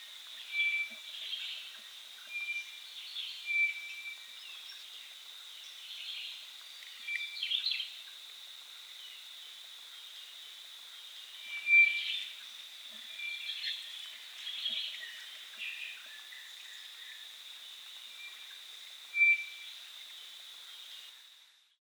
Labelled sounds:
Rwenzori Batis (Batis diops)
- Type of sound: song